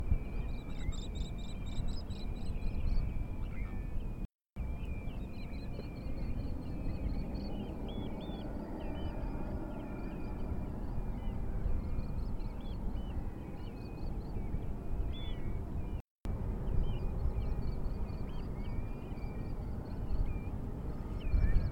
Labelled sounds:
Sandwich Tern (Thalasseus sandvicensis)
- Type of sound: begging call
- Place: Norden, Niedersachsen, Germany
- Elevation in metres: 0
- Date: 2015-08-22 20:00